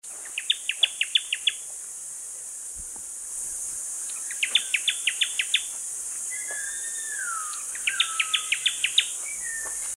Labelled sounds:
Common Newtonia (Newtonia brunneicauda)
- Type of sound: song
- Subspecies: brunneicauda
- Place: Zombitse-Vohibasia National Park, Madagascar
- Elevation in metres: 800
- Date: 2013-11-09 09:00